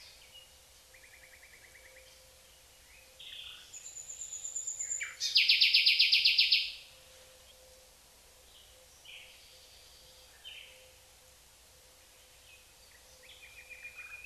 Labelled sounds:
Common Nightingale (Luscinia megarhynchos)
- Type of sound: song